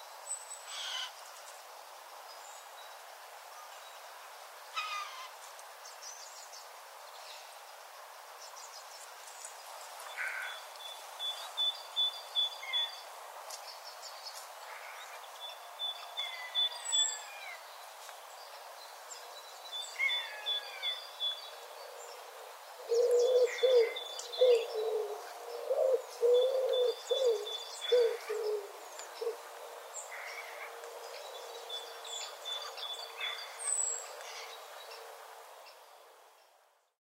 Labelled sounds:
Eurasian Jay (Garrulus glandarius)